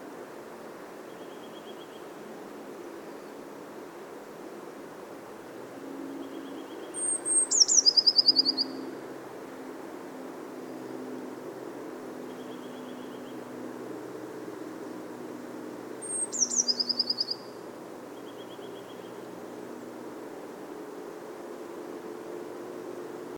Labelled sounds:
Eurasian Blue Tit (Cyanistes caeruleus)
- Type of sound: song